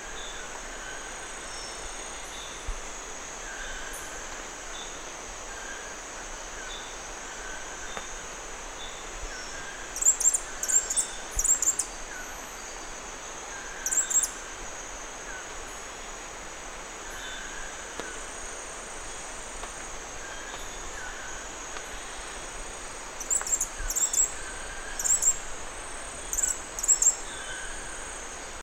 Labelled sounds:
Charming Hummingbird (Polyerata decora)
- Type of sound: song